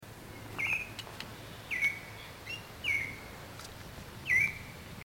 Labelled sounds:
Mangrove Honeyeater (Gavicalis fasciogularis)
- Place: Inskip, Gympie Regional, Queensland, Australia
- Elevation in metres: 0
- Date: 2021-04-14 07:30
- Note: A bird calling several times from trees near the beach